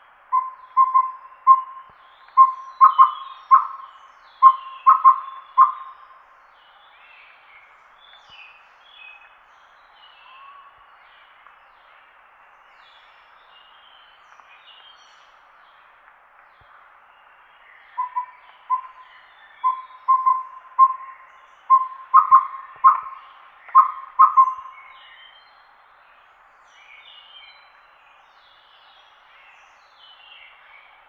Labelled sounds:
Collared Owlet (Taenioptynx brodiei)
- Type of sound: song